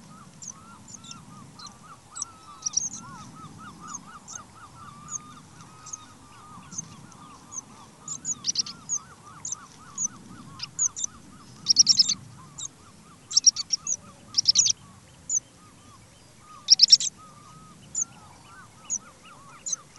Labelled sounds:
Meadow Pipit (Anthus pratensis)
- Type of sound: begging call